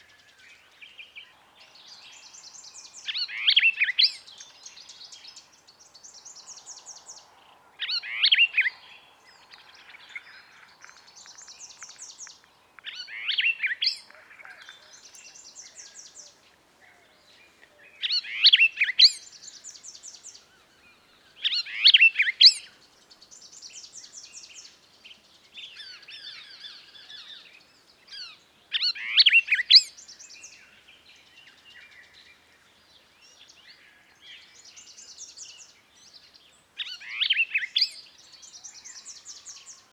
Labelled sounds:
Slaty Vireo (Vireo brevipennis)
- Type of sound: song